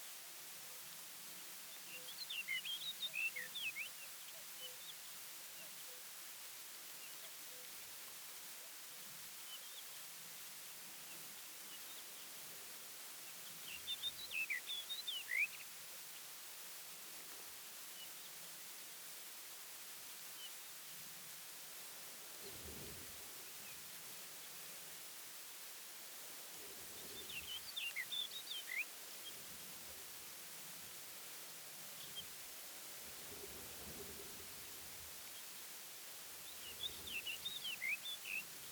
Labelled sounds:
Common Rock Thrush (Monticola saxatilis)